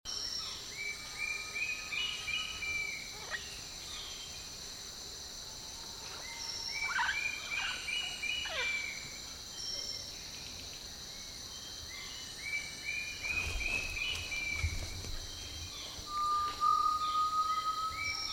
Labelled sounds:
Citron-bellied Attila (Attila citriniventris)
- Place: PNN Chiribiquete, cunaré- Amú, Colombia
- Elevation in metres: 350
- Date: 2001-01-02